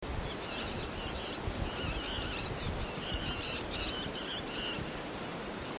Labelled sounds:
Fuertes's Parrot (Hapalopsittaca fuertesi)
- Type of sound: flight call
- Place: RNA El Mirador, Génova, Quindío, Colombia
- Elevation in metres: 3400
- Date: 2006-08-16 16:27